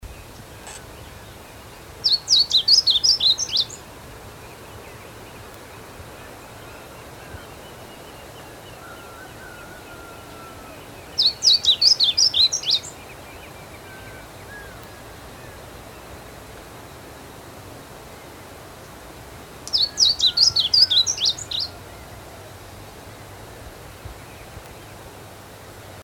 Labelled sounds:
Ecuadorian Seedeater (Amaurospiza aequatorialis)
- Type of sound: song
- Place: Azuay: upper Yunguilla Valley, Ecuador
- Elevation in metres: 1700
- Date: 2012-03-07